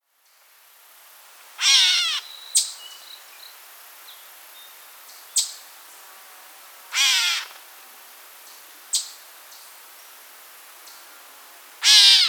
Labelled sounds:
Grey Catbird (Dumetella carolinensis)
- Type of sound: call
- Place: Sherburne NWR, Sherburne, Minnesota, United States
- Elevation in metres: 300
- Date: 2018-07-29 12:36